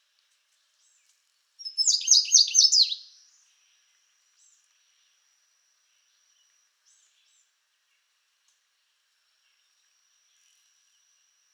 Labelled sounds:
Indigo Bunting (Passerina cyanea)
- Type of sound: song